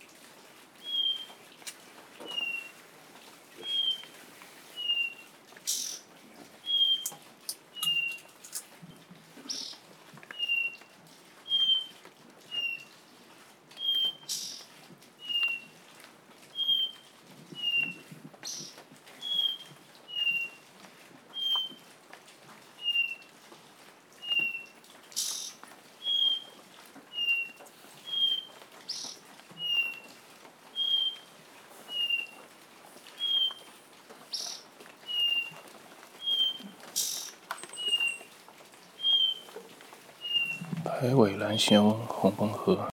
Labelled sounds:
White-tailed Flycatcher (Cyornis concretus)
- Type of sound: call